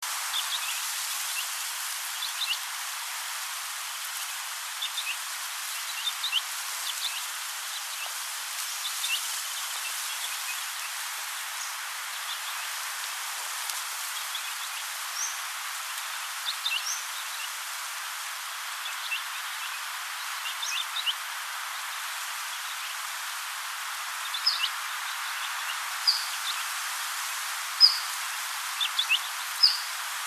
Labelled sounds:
Stubble Quail (Coturnix pectoralis)
- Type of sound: song
- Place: Fitzgerald River NP, WA, Australia
- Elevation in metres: 300
- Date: 2009-10-21